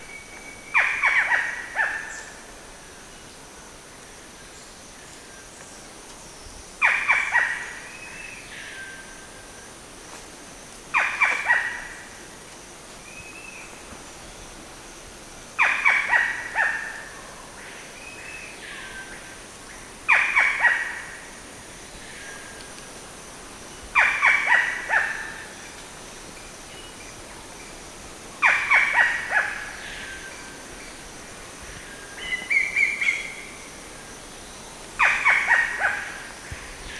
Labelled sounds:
Barred Forest Falcon (Micrastur ruficollis)
- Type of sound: call
- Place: Turtle Mountain, Iwokrama River Lodge, Guyana
- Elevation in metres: 240
- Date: 2016-01-23 08:00